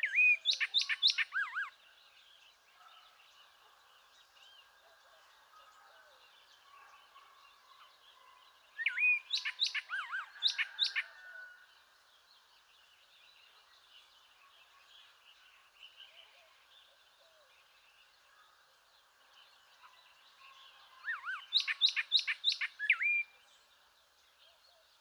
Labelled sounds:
Blue Mockingbird (Melanotis caerulescens)
- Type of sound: song